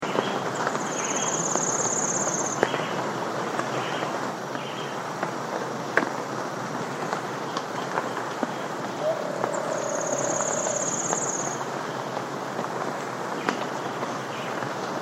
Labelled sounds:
Grey-mantled Wren (Odontorchilus branickii)
- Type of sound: Song
- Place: Tokoaque, Madidi NP, La Paz, Bolivia
- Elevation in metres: 1800
- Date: 2001-11-08 15:59
- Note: At 2000 m